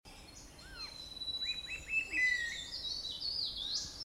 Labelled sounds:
Sumatran Trogon (Apalharpactes mackloti)
- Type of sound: song
- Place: Sumatra, Gunung Kerinci, Indonesia
- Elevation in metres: 1900
- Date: 2017-05-23 12:00